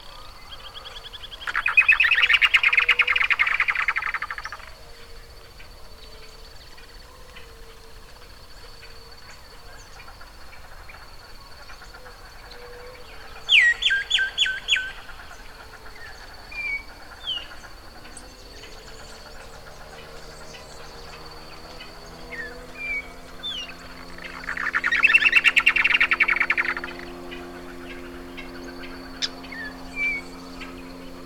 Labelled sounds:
Chotoy Spinetail (Schoeniophylax phryganophilus)
- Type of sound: song
- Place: Pantanal, Pixaim area, Mato Grosso, Brazil
- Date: 2005-08-01 06:30
- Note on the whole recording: ID certainty 100%. (Archiv. tape 379 side A track 18 seq. A)